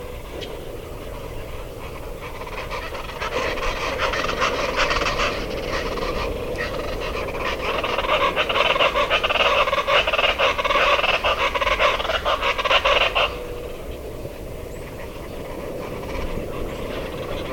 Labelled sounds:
West Mexican Chachalaca (Ortalis poliocephala)
- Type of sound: song
- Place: Barra de Potosí, Petatlán, Guerrero, Mexico
- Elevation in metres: 10
- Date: 2021-12-14 09:00